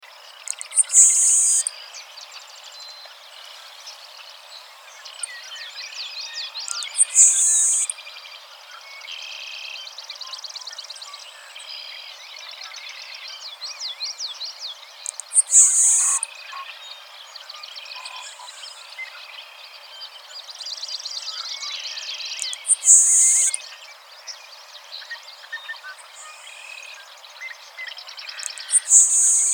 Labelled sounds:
LeConte's Sparrow (Ammospiza leconteii)
- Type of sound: song
- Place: Arrowwood NWR, Stutsman Co., North Dakota, United States
- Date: 2007-06-14 15:30